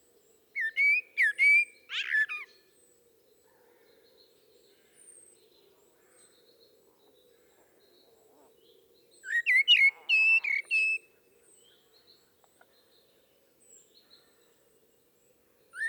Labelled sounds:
Common Blackbird (Turdus merula)
- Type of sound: song